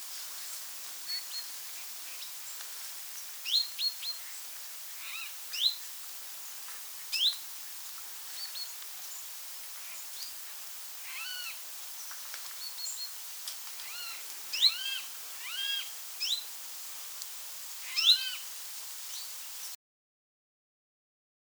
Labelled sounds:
Water Rail (Rallus aquaticus)
- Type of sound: call